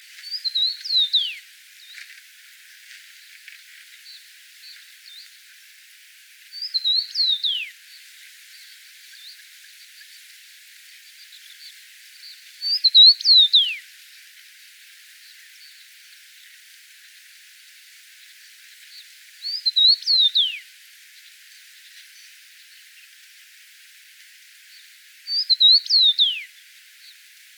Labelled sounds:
Common Rosefinch (Carpodacus erythrinus)
- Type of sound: song
- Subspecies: erythrinus
- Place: Kuligi, Gmina Rajgród, grajewski, podlaskie, Poland
- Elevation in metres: 120
- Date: 2015-05-22 12:37